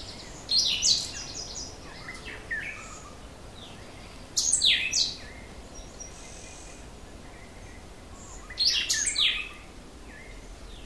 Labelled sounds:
Orange-billed Nightingale-Thrush (Catharus aurantiirostris)
- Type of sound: song